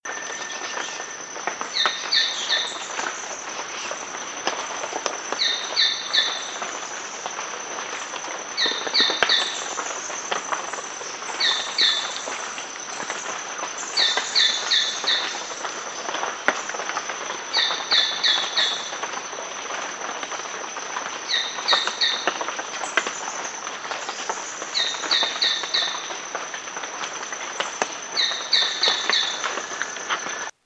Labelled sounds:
Western Woodhaunter (Automolus virgatus)
- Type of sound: song
- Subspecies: assimilis
- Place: Rio Silanche, Pedro Vicente Maldonado, Pichincha, Ecuador
- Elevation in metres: 400
- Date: 2012-09-05 09:00